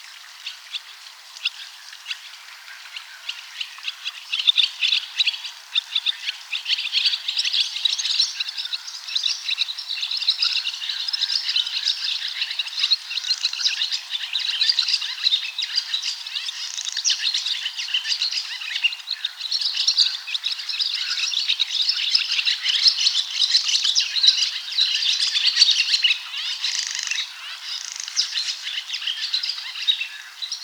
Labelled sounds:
Barn Swallow (Hirundo rustica)
- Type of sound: call, song
- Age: adult, juvenile
- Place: Tisnes farm, Tromsø, Troms og Finnmark, Norway
- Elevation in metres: 10
- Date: 2021-09-11 15:00
- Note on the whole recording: Zoom F6 Telinga MK2 stereo mic